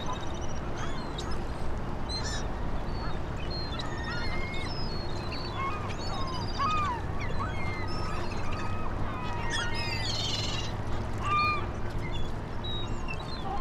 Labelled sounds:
Short-billed Gull (Larus brachyrhynchus)
- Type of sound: call